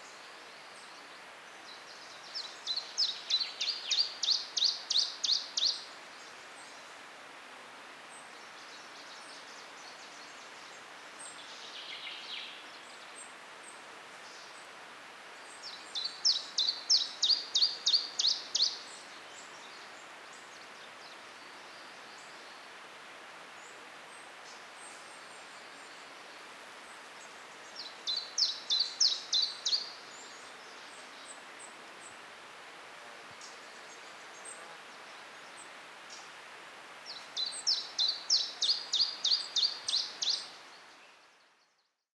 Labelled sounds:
Common Chiffchaff (Phylloscopus collybita)
- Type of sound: song